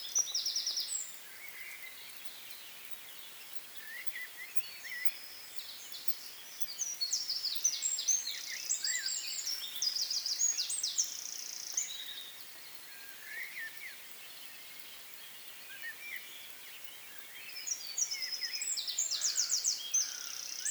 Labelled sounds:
Eurasian Wren (Troglodytes troglodytes)
- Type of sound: song